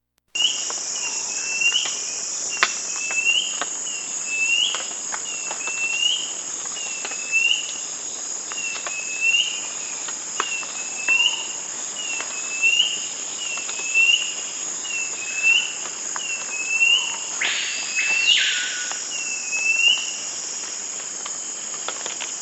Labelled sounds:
Cinereous Mourner (Laniocera hypopyrra)
- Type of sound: song
- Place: Ecuador Cuyabeno National Park, Scumbios, Ecuador
- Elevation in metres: 220
- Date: 2013-05-11 10:20